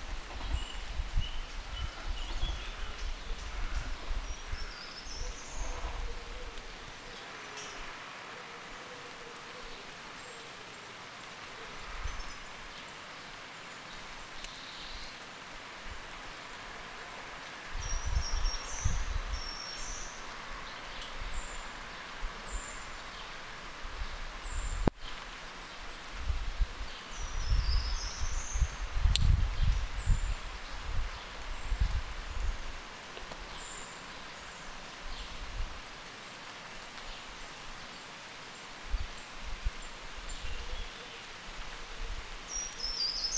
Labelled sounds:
Short-toed Treecreeper (Certhia brachydactyla)
- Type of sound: song